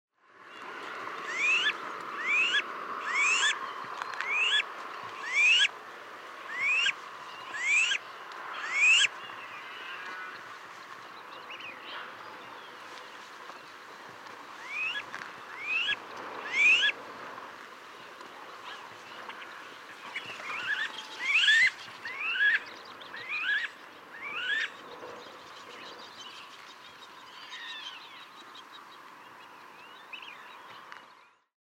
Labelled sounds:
Chiloe Wigeon (Mareca sibilatrix)
- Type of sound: call
- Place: Laguna Quilo, Chiloé, X Región, Chile
- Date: 2018-12-04 16:00